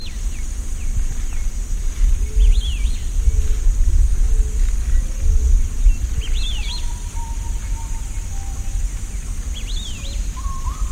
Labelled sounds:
Spotted Whistling Duck (Dendrocygna guttata)
- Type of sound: call
- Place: Timika, Freeport, Mimika, Papua, Indonesia
- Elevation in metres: 20
- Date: 1997-01-27 08:20